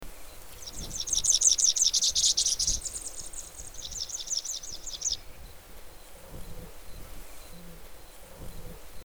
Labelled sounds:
Greater Yellow Finch (Sicalis auriventris)
- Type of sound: flight call, song
- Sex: male
- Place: Cerro Curamalal (Serranías de Ventania), Pdo. Saavedra, Pcia. Buenos Aires, Argentina
- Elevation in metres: 950
- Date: 2015-11-30 10:00
- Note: Sicalis holmbergi: Fig3Ad BLL 483-01. Song in flight display. Lopez-Lanus (2017) A new species of Yellow-Finch (Thraupidae: Sicalis) from